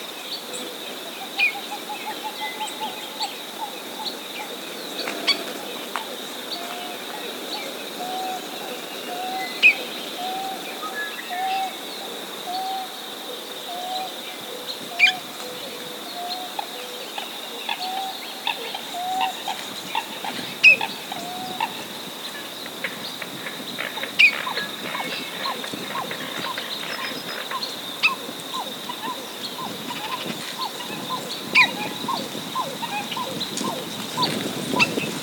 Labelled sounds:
Pied-billed Grebe (Podilymbus podiceps)
- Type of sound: call
- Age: adult
- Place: San Dimas Canyon, San Gabriel Mountains, Los Angeles County, California, United States
- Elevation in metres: 440
- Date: 2020-04-04 18:01
- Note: Uploaded primarily for the grebe, but this might also be considered as a soundscape due to all the other species that were vocalizing at the time of the recording. Recorded in a deep canyon with a reservoir that has a lot of water. Numerous migranting passerines were also in the area. Equipment: Sony PCM-M10 and a Sennheiser ME67. Edits: trimmed and normalized to -3 dB